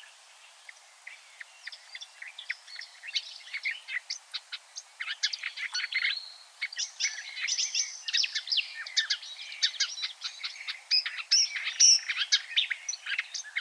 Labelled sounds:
Marsh Warbler (Acrocephalus palustris)
- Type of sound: song